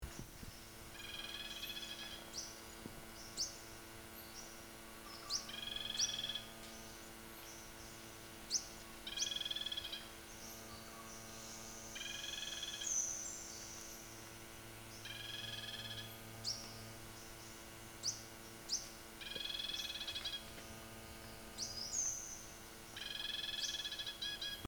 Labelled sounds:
White-eared Tailorbird (Orthotomus cinereiceps)
- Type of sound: call
- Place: Mindanao; Zamboanga, Cabo Negro, Philippines
- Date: 2009-12-10
- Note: Previously published on AVoCet as AV8072. Certainty: 100%. ID determined by: not specifically indicated; recordist normally sees birds recorded and indicates if any question. GPS: rough estimate; Cabo Negro not found